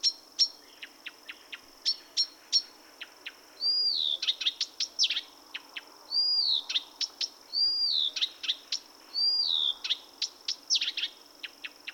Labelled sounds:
Blyth's Reed Warbler (Acrocephalus dumetorum)